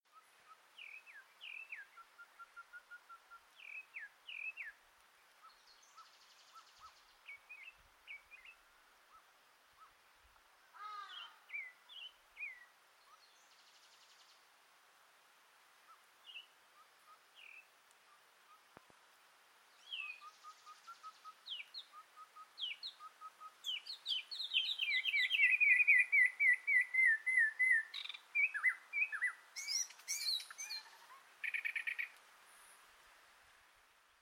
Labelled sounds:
Rüppell's Robin-Chat (Cossypha semirufa)
- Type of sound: song
- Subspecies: intercedens
- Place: Maruri, Nairobi, Kenya
- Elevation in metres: 1600
- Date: 2015-12-10 07:30